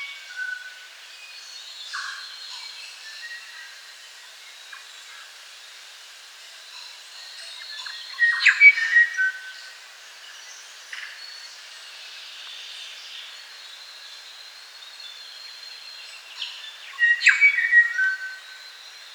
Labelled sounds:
New Zealand Bellbird (Anthornis melanura)
- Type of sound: song